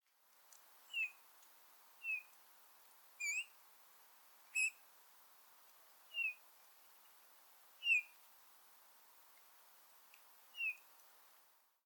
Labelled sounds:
Eurasian Bullfinch (Pyrrhula pyrrhula)
- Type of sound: call
- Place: Minde, Bergen, Vestland, Norway
- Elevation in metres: 90
- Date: 2021-11-28 12:40